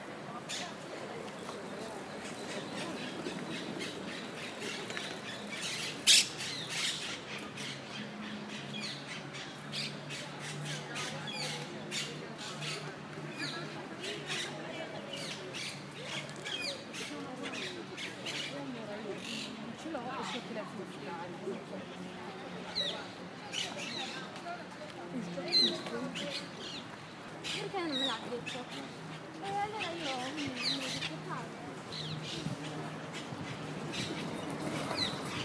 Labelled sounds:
Rose-ringed Parakeet (Psittacula krameri)
- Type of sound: call